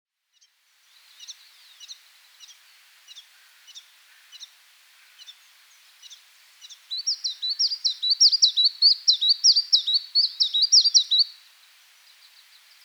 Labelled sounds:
Common Chiffchaff (Phylloscopus collybita)
- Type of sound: song
- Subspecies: tristis
- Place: Oskemen, Ulbinskiy Valley, Kazakhstan
- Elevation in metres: 367
- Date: 2013-06-27 09:00